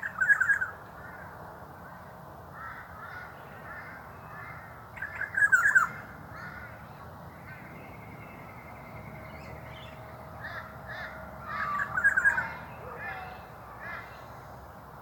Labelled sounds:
Olive-backed Oriole (Oriolus sagittatus)
- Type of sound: song